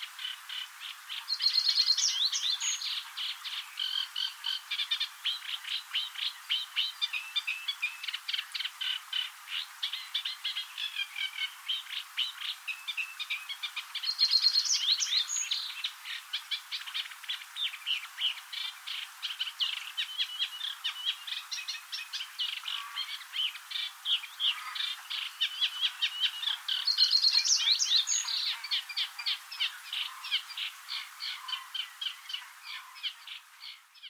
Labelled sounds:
Eurasian Reed Warbler (Acrocephalus scirpaceus)
- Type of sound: song